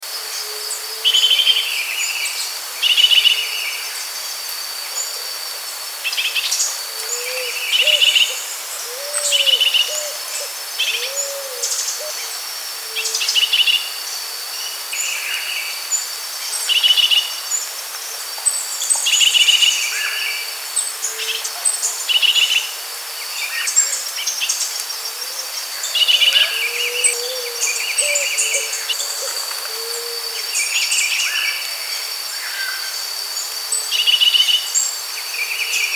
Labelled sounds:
Green-chinned Euphonia (Euphonia chalybea)
- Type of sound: call, chamados/calls
- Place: Brazil Parque Estadual Lago Azul, Campo Mourao, Paraná, Brazil
- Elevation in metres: 630
- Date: 2012-08-07